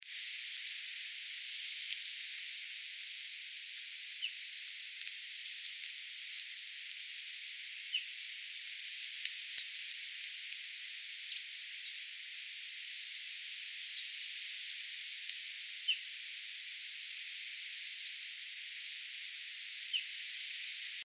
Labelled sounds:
Ortolan Bunting (Emberiza hortulana)
- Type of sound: alarm call
- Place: Gmina Kórnik, Poznański, wielkopolskie, Poland
- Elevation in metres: 90
- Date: 2020-05-06 17:30